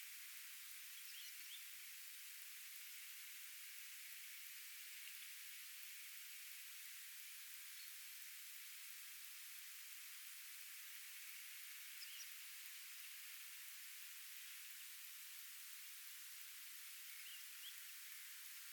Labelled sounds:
Woodlark (Lullula arborea)
- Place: Arrondissement de Lons-le-Saunier (near L'Étoile), Jura, Bourgogne-Franche-Comté, France
- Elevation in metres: 280
- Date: 2021-10-18 10:30